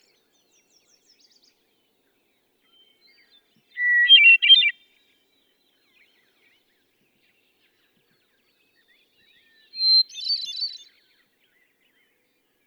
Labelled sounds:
Hermit Thrush (Catharus guttatus)
- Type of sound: song